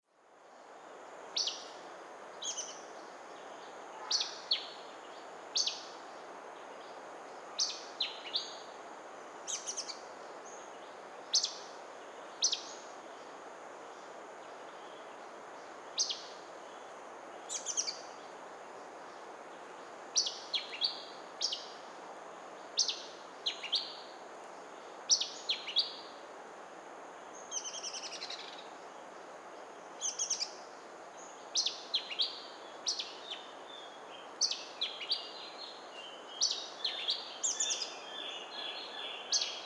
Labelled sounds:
Dusky Myzomela (Myzomela obscura)
- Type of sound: song
- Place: Cape Tribulation, Queensland, Australia
- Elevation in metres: 20
- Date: 2015-08-16 06:00